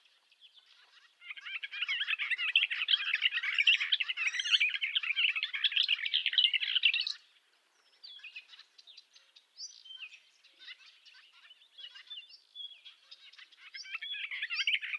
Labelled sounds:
Booted Warbler (Iduna caligata)
- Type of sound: song
- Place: Korgalzhyn nature reserve, Aqmola province, Kazakhstan
- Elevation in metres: 330
- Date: 2009-05-19 06:30